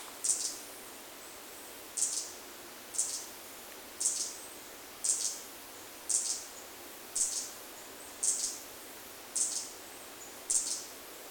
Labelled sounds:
Lesser Violetear (Colibri cyanotus)
- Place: La Cristalina (Neira, Caldas), Colombia
- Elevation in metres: 2500
- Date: 2024-02-26 17:02